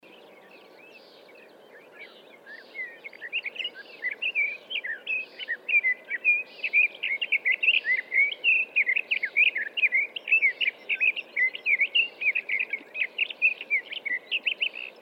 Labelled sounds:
Sage Thrasher (Oreoscoptes montanus)
- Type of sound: song
- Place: FR74 4 crnrs, Elko County, Nevada, United States
- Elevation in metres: 1900
- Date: 2019-06-11 04:58